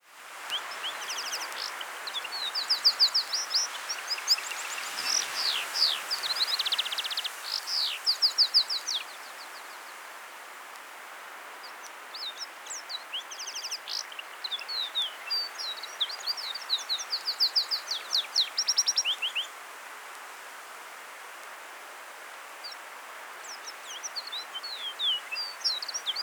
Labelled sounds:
Atlantic Canary (Serinus canaria)
- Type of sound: song
- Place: Madeira, Madeira, Portugal
- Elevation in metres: 40
- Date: 2016-05-03 15:35